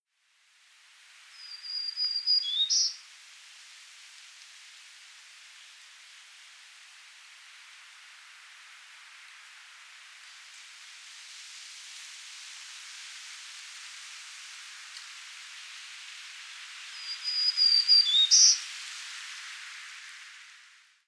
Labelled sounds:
Black-throated Green Warbler (Setophaga virens)
- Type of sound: song
- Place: Locust Spring, Blue Grass, Highland County, Virginia, United States
- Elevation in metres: 1100
- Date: 2017-06-03 15:12
- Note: Field Number: VA2017 JRS 83